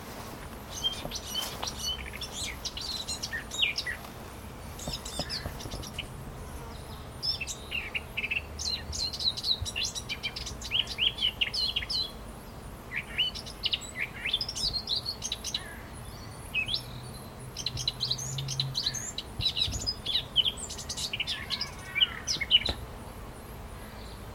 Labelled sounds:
Eurasian Blackcap (Sylvia atricapilla)
- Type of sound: song, subsong
- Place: Rhein-Kreis Neuss (near Neuss), Düsseldorf, Nordrhein-Westfalen, Germany
- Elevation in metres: 40
- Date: 2022-04-21 17:00
- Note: Part 2/3